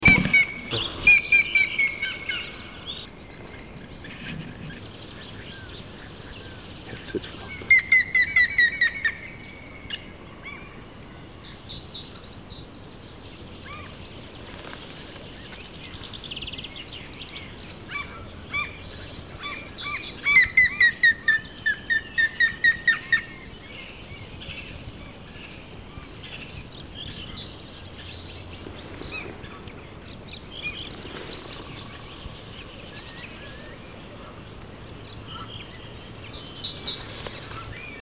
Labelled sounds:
Grey-headed Woodpecker (Picus canus)
- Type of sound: calling
- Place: Båtfors, Uppland, Sweden
- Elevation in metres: 0
- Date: 1990-04-16 10:35